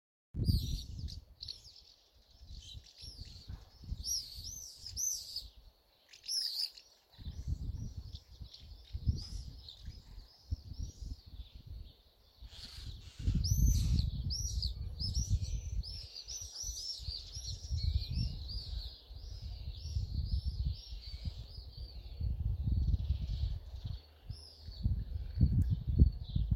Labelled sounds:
Pallid Swift (Apus pallidus)
- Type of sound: flight call
- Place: San Giovanni in Fiore, Province of Cosenza, Calabria, Italy
- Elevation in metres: 1400
- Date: 2021-05-07 19:40